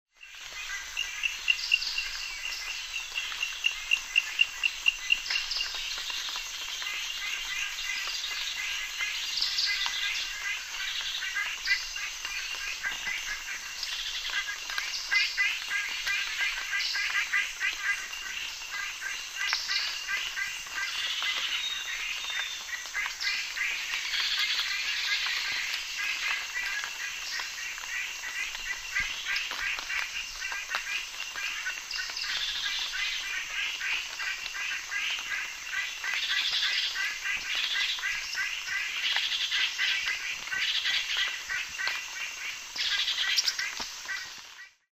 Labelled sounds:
West African Wattle-eye (Platysteira hormophora)
- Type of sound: call
- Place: Ankasa NR, Ghana
- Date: 2022-03-26 15:00